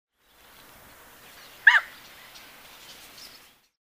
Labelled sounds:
Yellow-crowned Night Heron (Nyctanassa violacea)
- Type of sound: flight call
- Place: Imperial Beach Sports Park, San Diego County, California, United States
- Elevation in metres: 10
- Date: 2019-07-14 08:10
- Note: immature